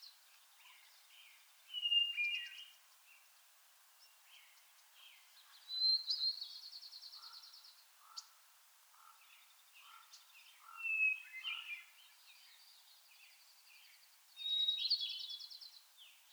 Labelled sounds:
Hermit Thrush (Catharus guttatus)
- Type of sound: song